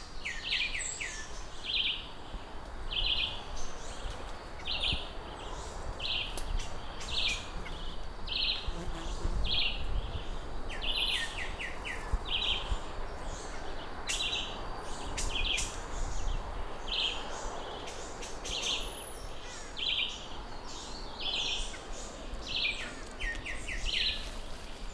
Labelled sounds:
Red-eyed Vireo (Vireo olivaceus)
- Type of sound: song